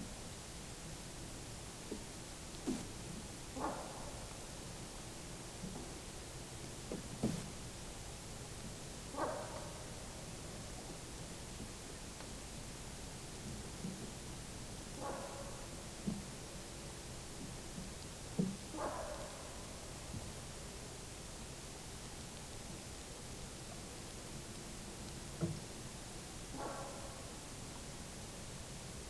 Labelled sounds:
Ural Owl (Strix uralensis)
- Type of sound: alarm call